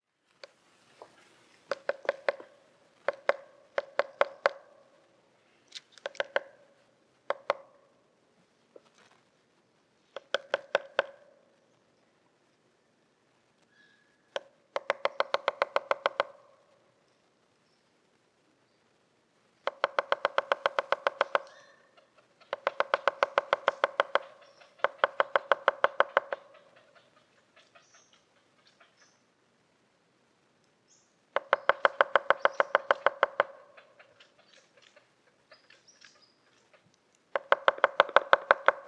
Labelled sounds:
Eurasian Three-toed Woodpecker (Picoides tridactylus)
- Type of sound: call
- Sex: male
- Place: Stor-Bränntjärnmyran, Vindeln Municipality, Västerbottens län, Sweden
- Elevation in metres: 220
- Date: 2023-09-07 07:00
- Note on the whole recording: SNR 65dB (ISO/ITU). Two birds working and interacting on spruce stems in old-growth forest